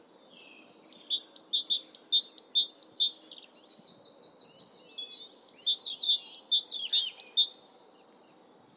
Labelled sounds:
Great Tit (Parus major)
- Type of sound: song
- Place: Basildon District (near Billericay), Essex, England, United Kingdom
- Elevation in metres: 60
- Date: 2017-03-11 06:30
- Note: Recorded in an area of small trees and scrub